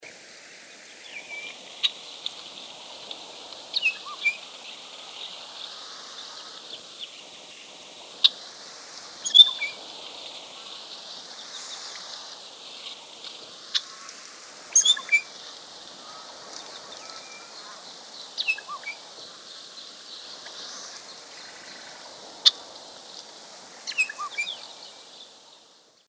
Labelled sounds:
Scarlet-headed Blackbird (Amblyramphus holosericeus)
- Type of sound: call, song
- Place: Transpantaneira south of Pixaim, MT, Brazil
- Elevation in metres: 175
- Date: 2000-09-19 10:30